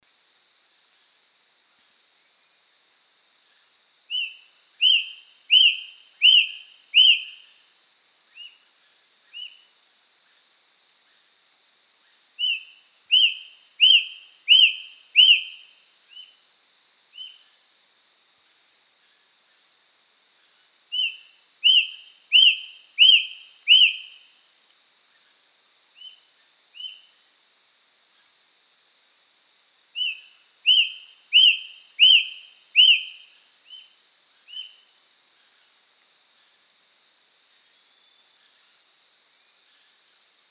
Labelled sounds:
Rusty-breasted Cuckoo (Cacomantis sepulcralis)
- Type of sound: song
- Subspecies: virescens
- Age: adult
- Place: Wolo, Kolaka Regency, South East Sulawesi, Indonesia
- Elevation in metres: 1900
- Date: 2018-09-18 08:13